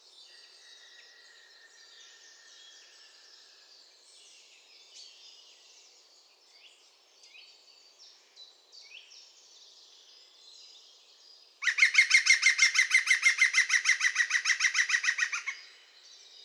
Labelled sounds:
European Green Woodpecker (Picus viridis)
- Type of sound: song